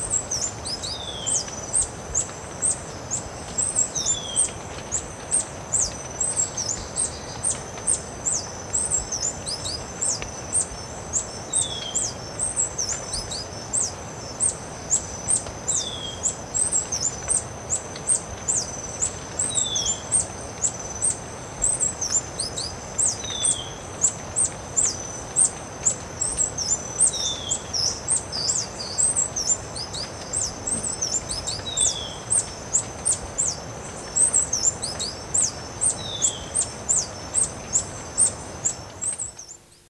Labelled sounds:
Stripe-throated Hermit (Phaethornis striigularis)
- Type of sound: song